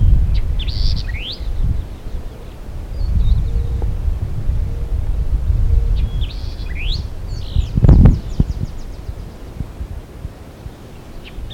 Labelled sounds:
White-eyed Vireo (Vireo griseus)
- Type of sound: song